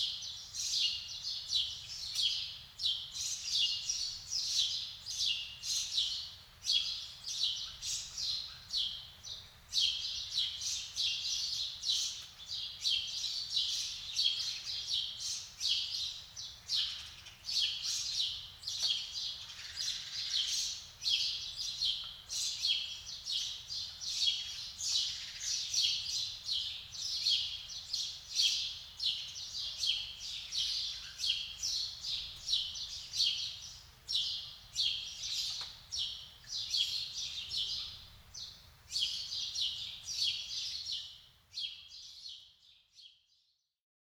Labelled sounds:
House Sparrow (Passer domesticus)
- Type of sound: call